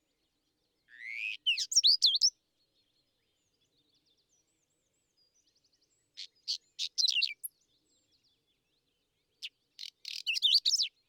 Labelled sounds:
Whinchat (Saxicola rubetra)